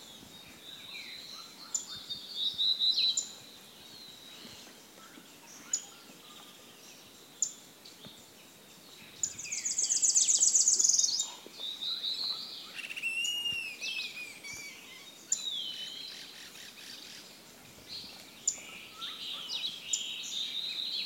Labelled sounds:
Tropical Parula (Setophaga pitiayumi)
- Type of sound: song